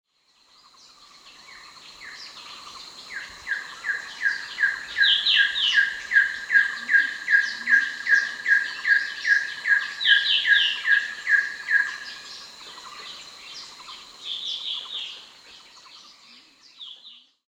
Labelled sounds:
Bar-backed Partridge (Arborophila brunneopectus)
- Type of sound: song
- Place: Deo Nui San, Vietnam
- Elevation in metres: 1300